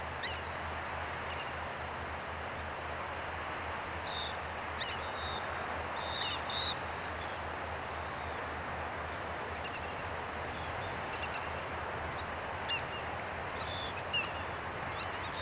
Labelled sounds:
Ruddy Turnstone (Arenaria interpres)
- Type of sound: flight call, nocturnal flight call
- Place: Ouessant, Finistère, Bretagne, France
- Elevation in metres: 30
- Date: 2020-08-16 01:00